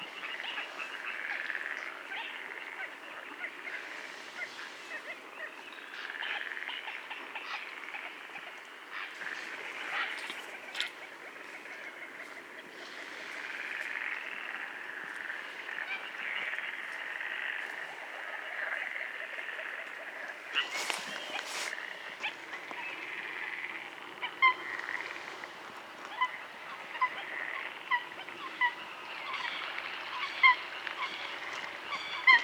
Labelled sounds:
Little Crake (Zapornia parva)
- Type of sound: alarm call, call, song, subsong
- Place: Rogliano, Haute-Corse, Corse, France
- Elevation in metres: 0
- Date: 2019-04-05 21:00